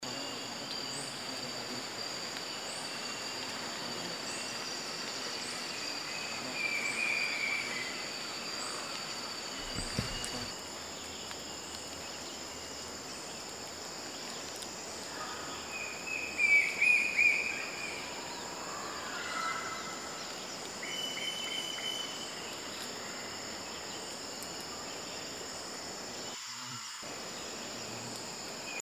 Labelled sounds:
Cream-colored Woodpecker (Celeus flavus)
- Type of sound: song
- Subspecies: flavus
- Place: Brazil Almeirim/Pará, Brazil
- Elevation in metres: 80
- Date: 2008-08-15 07:00